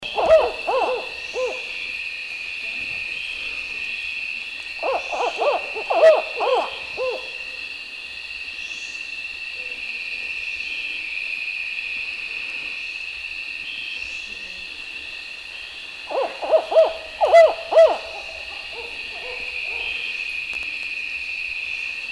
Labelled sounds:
Fulvous Owl (Strix fulvescens)
- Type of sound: call
- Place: Finca Las Nubes, Guatemala
- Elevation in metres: 1200
- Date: 2013-03-06 20:00